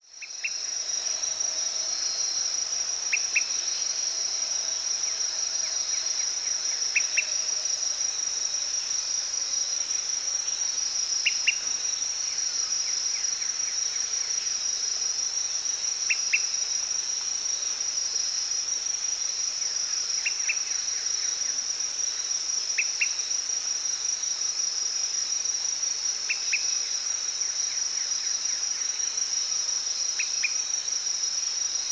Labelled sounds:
Olive-sided Flycatcher (Contopus cooperi)
- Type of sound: call
- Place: Arutam community, Ecuador
- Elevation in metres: 950
- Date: 2015-02-11 18:00
- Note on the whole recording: Sennheiser ME66 + K6 + FEL 3.5 MX + Sony PCM-M10; low-cut filter (1000 Hz, 6dB), fade in/out with Audacity